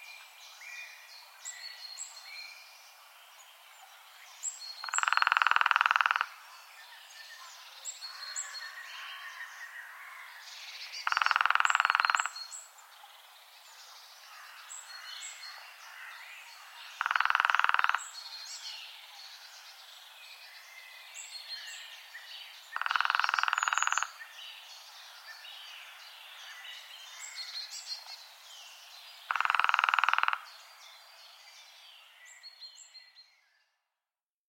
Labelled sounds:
Lesser Spotted Woodpecker (Dryobates minor)
- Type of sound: drumming